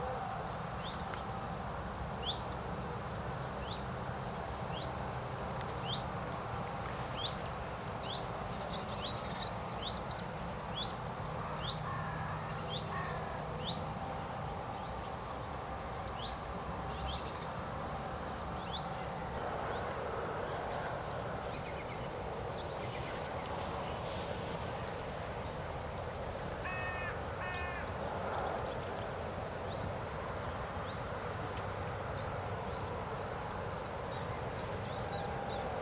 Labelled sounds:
Zitting Cisticola (Cisticola juncidis)
- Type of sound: flight call
- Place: Carolles, Manche, Normandie, France
- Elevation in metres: 60
- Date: 2021-09-22 09:00